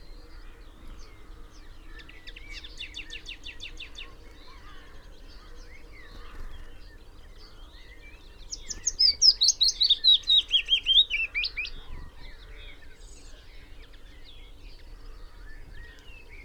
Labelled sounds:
Willow Warbler (Phylloscopus trochilus)
- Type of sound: song